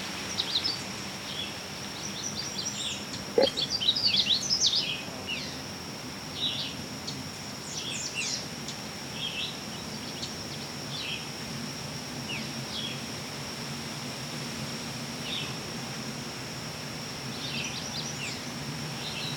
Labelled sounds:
Canada Warbler (Cardellina canadensis)
- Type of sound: song